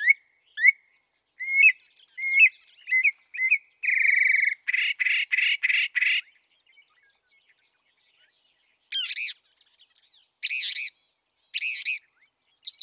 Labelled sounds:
Northern Mockingbird (Mimus polyglottos)